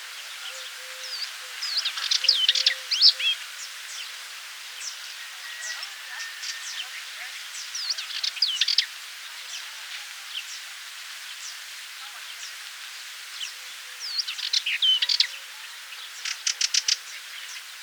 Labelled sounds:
Sardinian Warbler (Curruca melanocephala)
- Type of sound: call, song
- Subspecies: melanocephala
- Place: Għadira Nature Reserve (near Il-Mellieħa), Malta
- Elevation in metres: 0
- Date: 2017-06-21 18:00